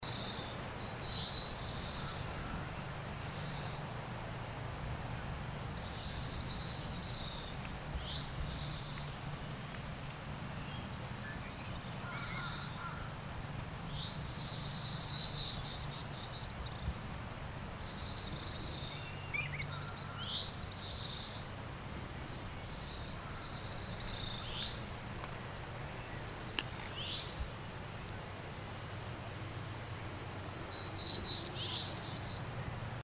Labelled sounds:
Prairie Warbler (Setophaga discolor)
- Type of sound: song
- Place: Honeymoon Island State Park, Dunedin, Pinellas, Florida, United States
- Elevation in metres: 0
- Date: 2013-04-14 09:30